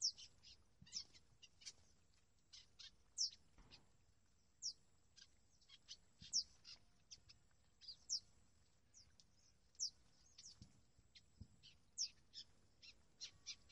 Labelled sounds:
Black-headed Weaver (Ploceus melanocephalus)